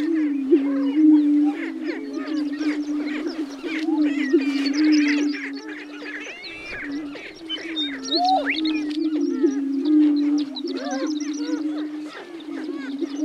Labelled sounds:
Greater Prairie Chicken (Tympanuchus cupido)
- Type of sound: song